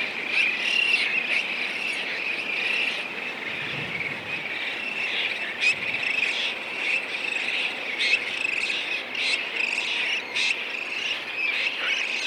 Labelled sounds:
Cassin's Auklet (Ptychoramphus aleuticus)
- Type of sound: song